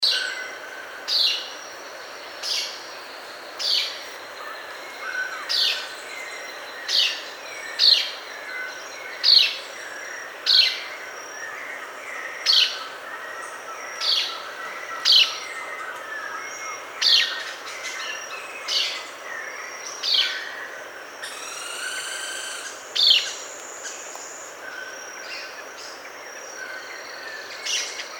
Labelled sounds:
Black-capped Foliage-gleaner (Philydor atricapillus)
- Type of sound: call
- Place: Intervales State Park. Bocanha and Lageado, Brazil
- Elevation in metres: 900
- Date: 2007-12-15 15:41